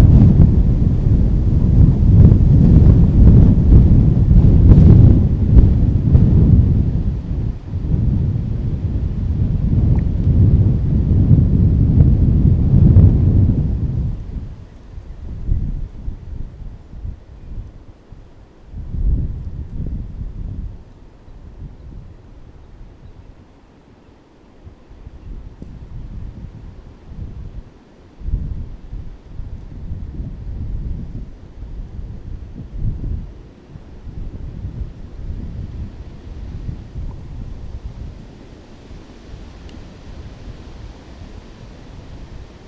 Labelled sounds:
Tufted Titmouse (Baeolophus bicolor)
- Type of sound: call